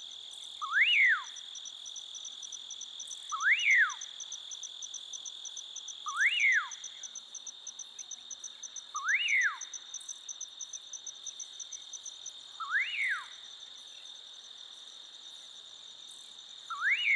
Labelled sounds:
Pauraque (Nyctidromus albicollis)
- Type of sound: song